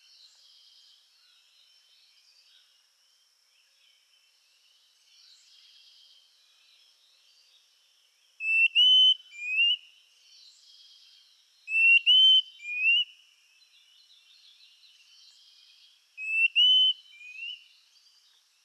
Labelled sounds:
Greater Pewee (Contopus pertinax)